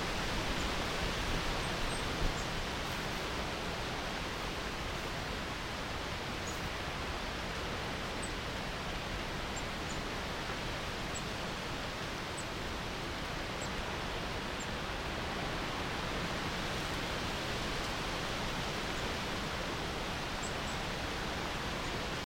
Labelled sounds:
Black-capped Chickadee (Poecile atricapillus)
- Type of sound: call